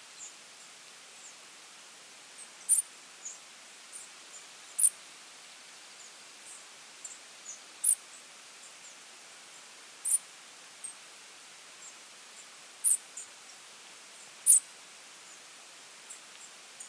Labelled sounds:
Scarlet-bellied Mountain Tanager (Anisognathus igniventris)